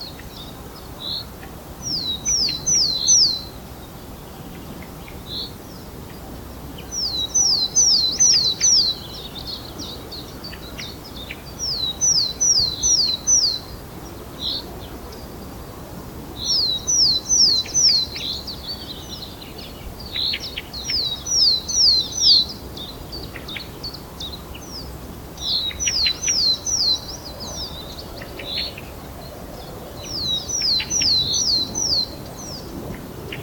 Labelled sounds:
Willow Tit (Poecile montanus)
- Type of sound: song